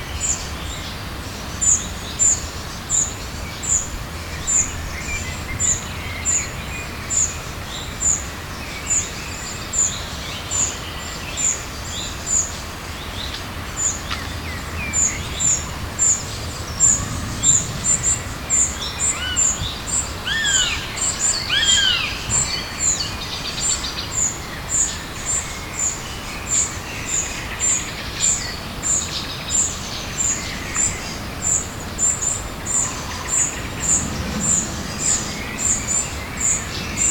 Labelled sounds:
Northern Goshawk (Accipiter gentilis)
- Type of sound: begging call